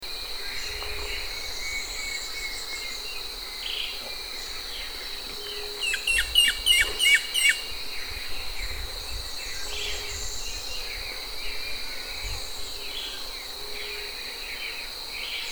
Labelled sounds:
Yellow-browed Woodpecker (Piculus aurulentus)
- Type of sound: song
- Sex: male
- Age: adult
- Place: Forestal Belga (Cruce Caballero), San Pedro, Misiones, Argentina
- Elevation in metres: 420
- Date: 2019-10-24 09:30
- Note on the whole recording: Aves Argentinas/AOP (Informe Aves Forestal Belga: especie 16). BLL539/23, Entre arroyo Persiguero y río Pepirí Guazú